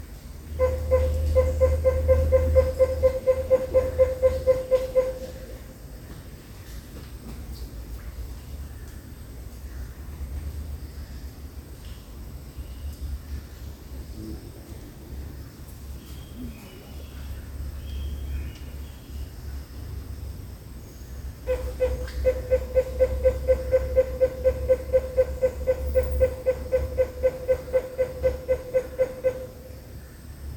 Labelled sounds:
Red-crowned Barbet (Psilopogon rafflesii)
- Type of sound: song
- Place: ป่าพรุสิรินธร (ป่าพรุโต๊ะแดง) (near Tambon Puyo), Amphoe Su-ngai Kolok, Chang Wat Narathiwat, Thailand
- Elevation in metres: 10
- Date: 2022-06-28 11:00